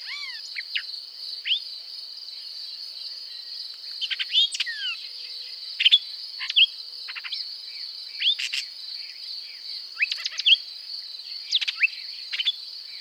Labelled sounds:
Hooded Oriole (Icterus cucullatus)
- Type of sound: dawn song